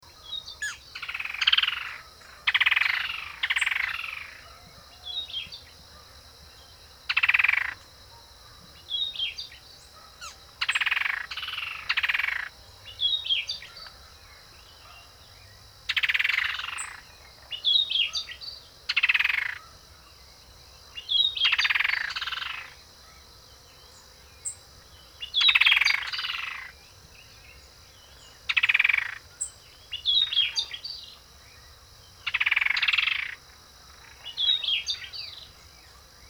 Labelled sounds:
Slaty Spinetail (Synallaxis brachyura)
- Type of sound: call, song
- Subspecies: brachyura
- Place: San Agustin, Huila, Colombia
- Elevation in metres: 1700
- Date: 2010-06-26 08:50